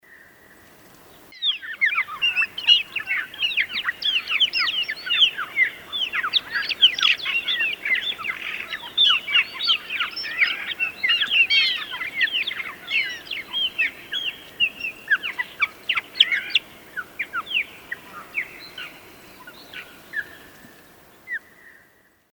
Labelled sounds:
Chopi Blackbird (Gnorimopsar chopi)
- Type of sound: song
- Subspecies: sulcirostris
- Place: Serra da Capivara National Park, state of Piauí, Brazil
- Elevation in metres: 465
- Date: 2003-07-16 16:37
- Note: Baix‹o das Andorinhas. Several birds on the edge of a rocky cliff overlooking a canyon. Caatinga